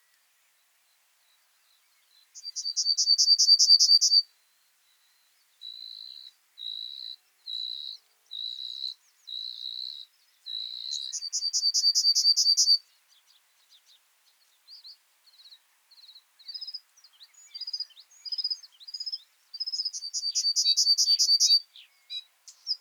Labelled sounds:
Yellowhammer (Emberiza citrinella)
- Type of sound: song
- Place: Saint-Amand-les-Eaux, Nord, Hauts-de-France, France
- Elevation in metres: 20
- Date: 2018-06-15 06:00